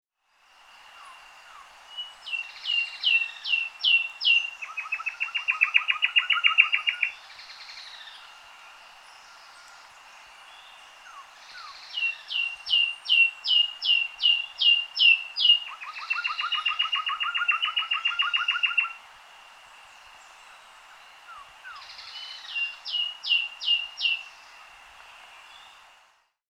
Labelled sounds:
Sepia-brown Wren (Cinnycerthia olivascens)
- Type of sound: song
- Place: Jardin, Antioquia, Colombia
- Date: 2011-02-06 07:00